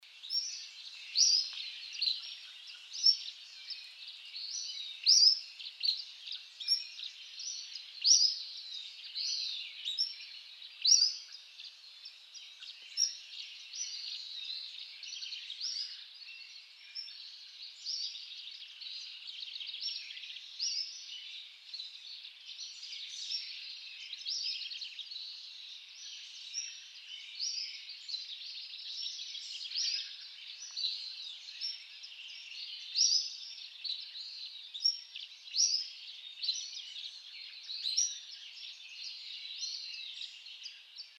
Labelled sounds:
Cordilleran Flycatcher (Empidonax occidentalis)
- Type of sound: dawn song
- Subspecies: hellmayri
- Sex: male
- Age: adult
- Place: Lower Penstemon CG, South Hills, Idaho, United States
- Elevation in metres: 2000
- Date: 2018-06-13 04:39
- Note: from high in aspens, different from the one recorded earlier, another in the background; it shut up, then resumed later, after interval shortened at 0:15